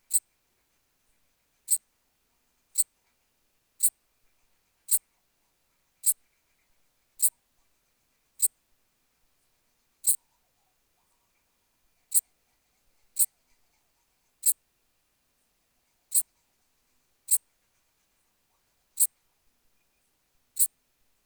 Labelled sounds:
Greek Marbled Bush-cricket (Eupholidoptera megastyla)